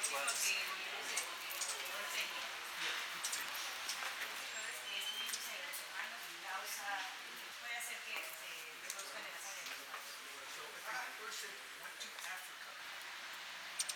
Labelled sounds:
White-eared Hummingbird (Basilinna leucotis)
- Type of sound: flight call